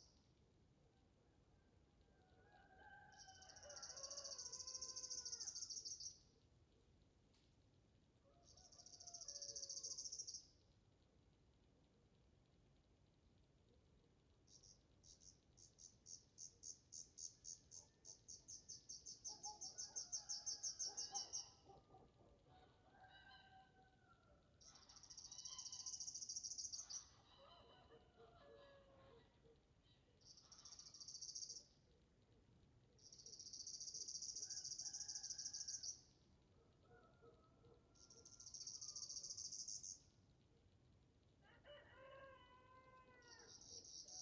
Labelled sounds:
Cyprus Wheatear (Oenanthe cypriaca)
- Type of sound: song